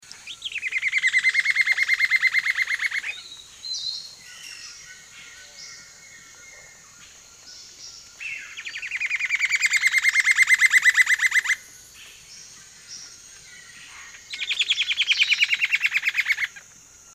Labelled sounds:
Black-banded Woodcreeper (Dendrocolaptes picumnus)
- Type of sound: song
- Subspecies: validus
- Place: Yasuní Research Station, Parque Nacional Yasuní, Orellana, Ecuador
- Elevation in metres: 250
- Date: 2010-08-19 10:00